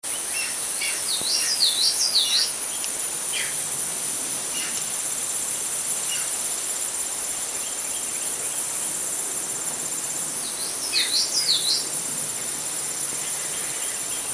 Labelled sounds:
Green Heron (Butorides virescens)
- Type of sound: call
- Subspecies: virescens
- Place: Rankin Bottoms, White Pine, Tennessee, United States
- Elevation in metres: 100
- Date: 2010-07-21